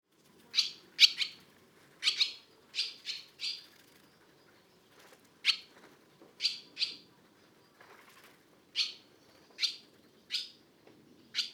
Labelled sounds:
Barn Swallow (Hirundo rustica)
- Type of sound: anxiety call, call
- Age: adult
- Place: Kvinnsgröta, Mörbylånga Municipality, Kalmar län, Sweden
- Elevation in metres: 10
- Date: 2019-07-13 15:38